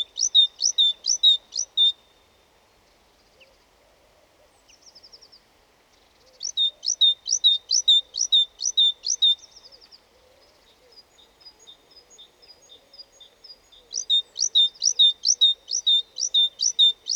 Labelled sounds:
Great Tit (Parus major)
- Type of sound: song